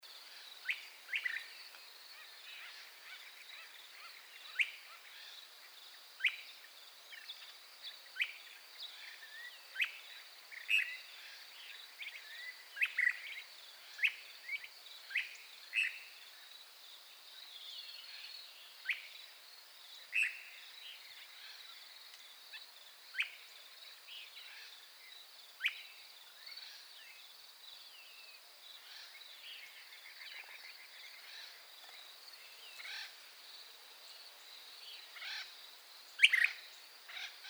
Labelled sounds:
Brown-crested Flycatcher (Myiarchus tyrannulus)
- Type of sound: call
- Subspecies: magister
- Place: Portal, Arizona, United States
- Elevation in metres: 1400
- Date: 2012-06-26 05:27